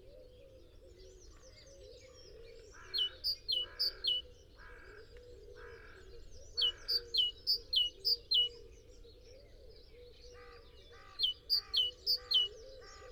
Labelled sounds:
Great Tit (Parus major)
- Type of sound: song